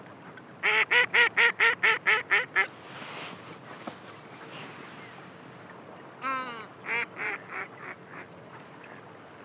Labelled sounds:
Mallard (Anas platyrhynchos)
- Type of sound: call
- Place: Nyskie Reservoir, Nysa County, Opole Voivodeship, Poland
- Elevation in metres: 190
- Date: 2022-10-09 15:30
- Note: lake